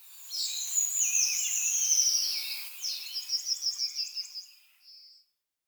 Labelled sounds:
Eurasian Treecreeper (Certhia familiaris)
- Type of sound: song
- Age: adult
- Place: Waldrand, Feldmark Nord, Hagenheim/Hofstetten, Landsberg am Lech, Oberbayern, Bayern, Germany
- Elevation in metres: 700
- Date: 2021-03-07 09:04
- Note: sings in its breeding territory